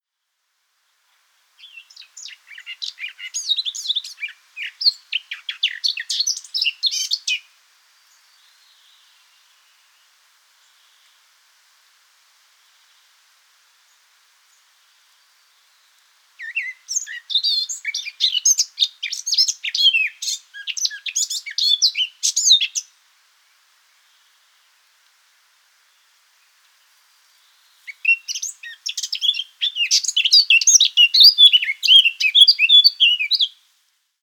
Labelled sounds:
Eurasian Blackcap (Sylvia atricapilla)
- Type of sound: song
- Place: Staupshaugen, Levanger, Nord-Trøndelag, Norway
- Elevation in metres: 20
- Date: 2015-05-28 07:00